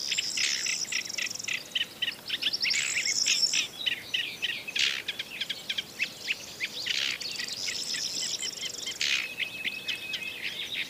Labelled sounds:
Eurasian Reed Warbler (Acrocephalus scirpaceus)